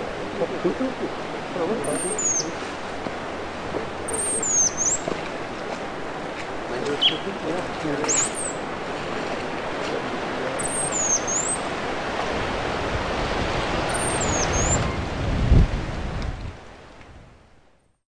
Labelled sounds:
Scaly-breasted Thrasher (Allenia fusca)
- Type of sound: call